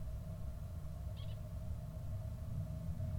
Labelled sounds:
Common Moorhen (Gallinula chloropus)
- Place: Herwijnen, West Betuwe, Gelderland, Netherlands
- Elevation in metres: 0
- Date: 2022-09-11 00:09
- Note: 1 Call